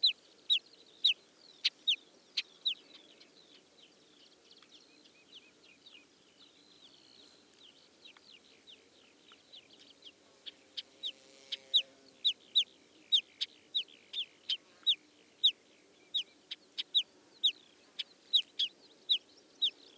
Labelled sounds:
Isabelline Wheatear (Oenanthe isabellina)